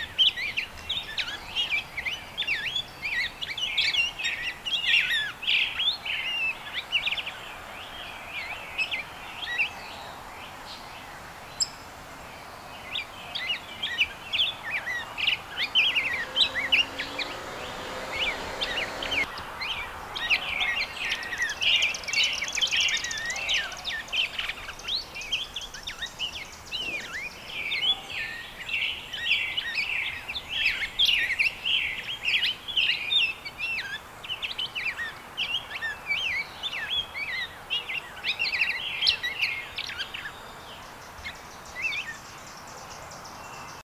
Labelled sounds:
Rose-breasted Grosbeak (Pheucticus ludovicianus)
- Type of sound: song